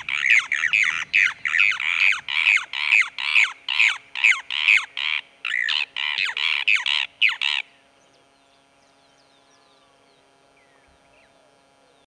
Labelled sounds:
Brown Cacholote (Pseudoseisura lophotes)
- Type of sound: song